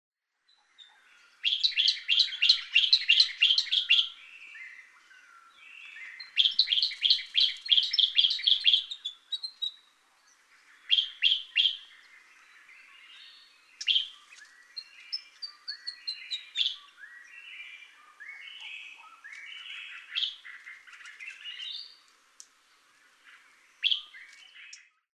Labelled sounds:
Brown-headed Apalis (Apalis alticola)